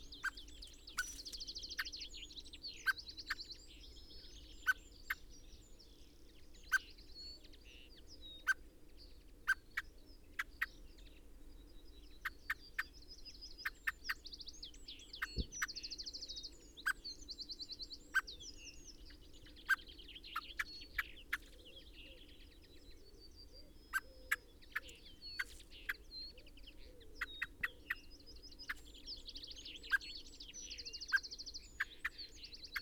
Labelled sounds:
Common Blackbird (Turdus merula)
- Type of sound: call